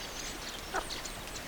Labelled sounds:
Squacco Heron (Ardeola ralloides)
- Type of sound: call
- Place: Kilombero river (sailing on the river), near Ifakara bridge, Ulanga, Morogoro Region, Tanzania
- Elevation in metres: 245
- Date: 2019-06-29 10:51